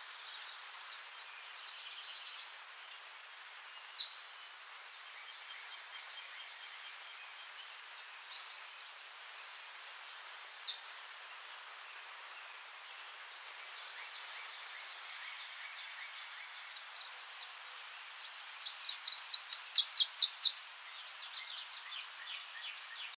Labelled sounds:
Prothonotary Warbler (Protonotaria citrea)
- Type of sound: song